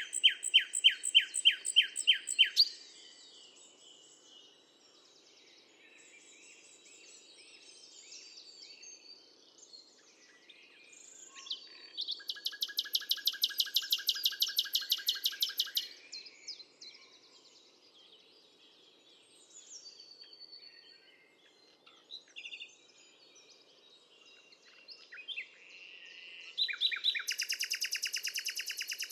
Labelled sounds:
Common Nightingale (Luscinia megarhynchos)
- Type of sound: song